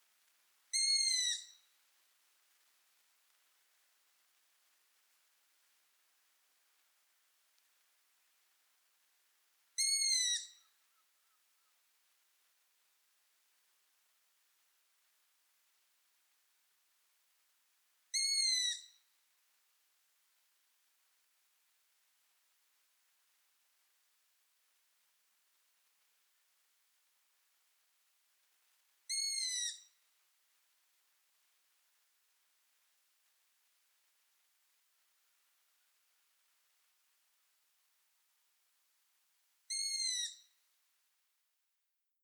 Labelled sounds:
Long-eared Owl (Asio otus)
- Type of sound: begging call